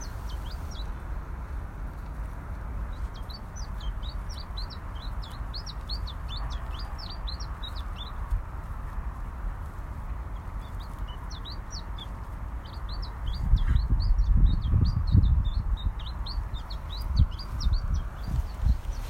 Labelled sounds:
Common Chiffchaff (Phylloscopus collybita)
- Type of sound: song
- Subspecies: tristis
- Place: Nöbbelövs mosse (near Lund), Lund Municipality, Skåne län, Sweden
- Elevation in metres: 20
- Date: 2018-11-06 07:30